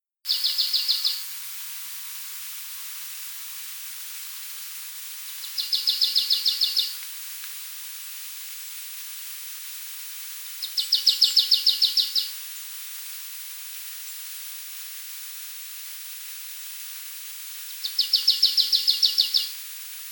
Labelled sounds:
Marsh Tit (Poecile palustris)
- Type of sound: song
- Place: Raynans, Doubs, Bourgogne Franche-Comté, France
- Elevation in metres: 360
- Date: 2016-02-06 10:49